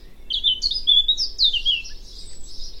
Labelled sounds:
Eurasian Blackcap (Sylvia atricapilla)
- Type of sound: song
- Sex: male
- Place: Bernissart, Hainaut, Wallonie, Belgium
- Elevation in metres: 20
- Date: 2020-06-03 12:00